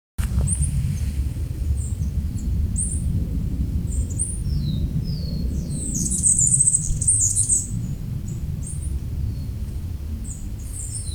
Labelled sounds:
Slaty Finch (Haplospiza rustica)
- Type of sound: song, llamado
- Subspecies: rustica
- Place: Herveo, Tolima, Colombia
- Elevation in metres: 2600
- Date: 2021-10-13 08:30